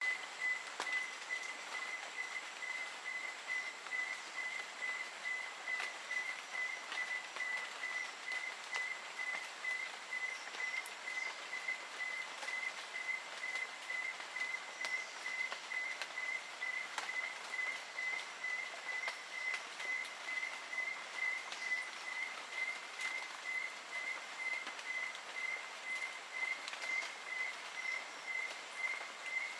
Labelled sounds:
Black-crowned Antpitta (Pittasoma michleri)
- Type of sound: song
- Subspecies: michleri
- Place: Guna Yala, Guna Yala Comarca, Panama
- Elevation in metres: 360
- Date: 2018-06-24 08:30
- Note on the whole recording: Seen briefly before this audio cut in primary (from my recollection) forest looking downslope. Rain earlier in the morning accounts for a lot of the background noise. Bird unseen during recording and singing from or just off the ground